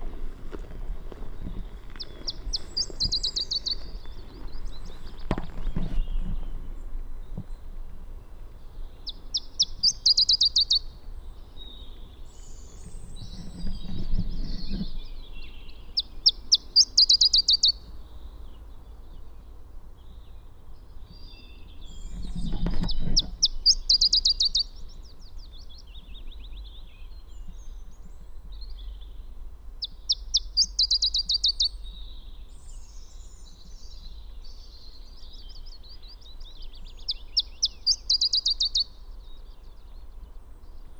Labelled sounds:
Iberian Chiffchaff (Phylloscopus ibericus)
- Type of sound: song
- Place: Arrondissement de Verviers (near Waimes), Liege, Wallonia, Belgium
- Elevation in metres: 700
- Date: 2023-05-15 08:00